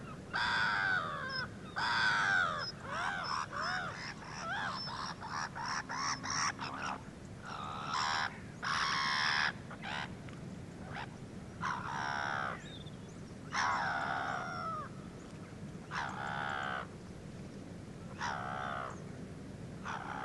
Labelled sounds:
Black-headed Gull (Chroicocephalus ridibundus)
- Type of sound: flight call